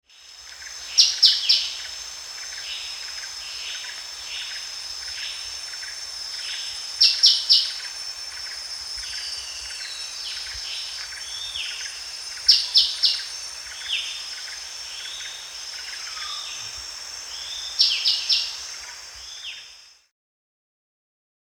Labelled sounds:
Purple-naped Sunbird (Kurochkinegramma hypogrammicum)
- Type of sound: call
- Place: Danum Valley, Sabah, Borneo, Malaysia
- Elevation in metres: 240